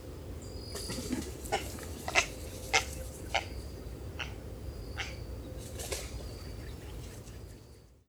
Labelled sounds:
Yellow-crowned Night Heron (Nyctanassa violacea)
- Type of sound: flight call
- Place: Rio João Mendes, Niterói, Rio de Janeiro, Brazil
- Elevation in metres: 0
- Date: 2022-08-18 07:30